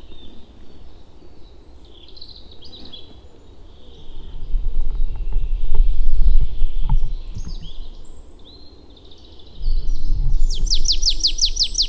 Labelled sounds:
Marsh Tit (Poecile palustris)
- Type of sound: song